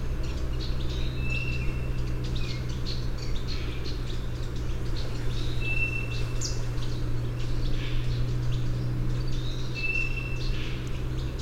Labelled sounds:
Short-tailed Scimitar Babbler (Napothera danjoui)
- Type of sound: song